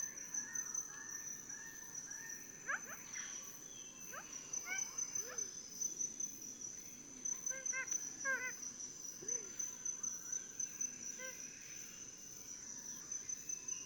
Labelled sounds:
Red Bird-of-paradise (Paradisaea rubra)
- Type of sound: song